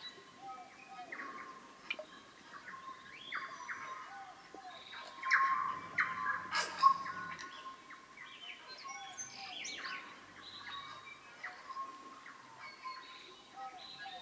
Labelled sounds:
Tui (Prosthemadera novaeseelandiae)
- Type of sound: dawn song